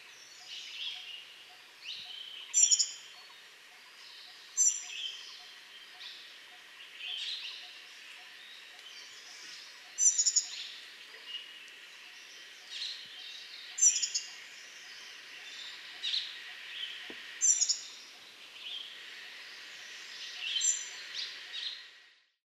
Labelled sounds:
Asian Brown Flycatcher (Muscicapa dauurica)
- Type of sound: call